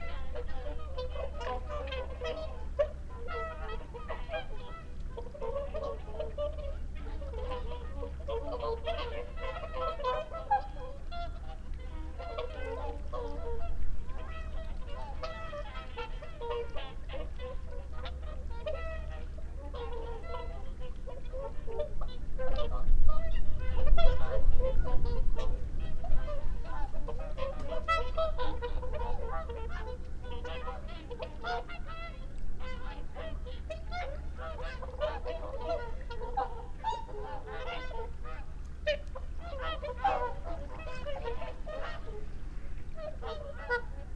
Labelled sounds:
Whooper Swan (Cygnus cygnus)